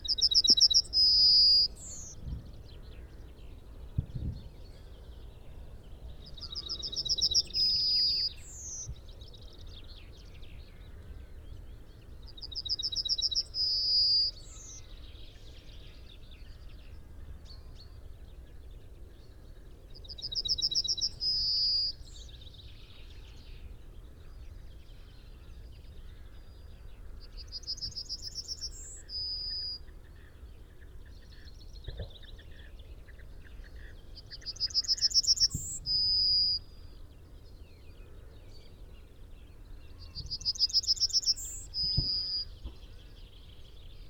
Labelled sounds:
Yellowhammer (Emberiza citrinella)
- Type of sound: song
- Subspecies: citrinella
- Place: Ryedale District (near West Heslerton), North Yorkshire, England, United Kingdom
- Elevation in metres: 170
- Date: 2018-03-14 06:32